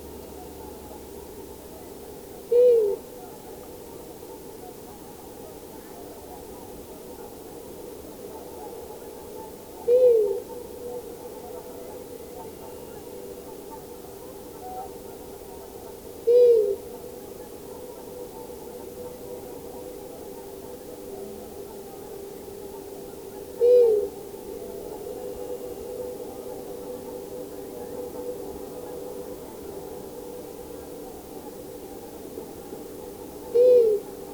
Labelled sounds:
Long-eared Owl (Asio otus)
- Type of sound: call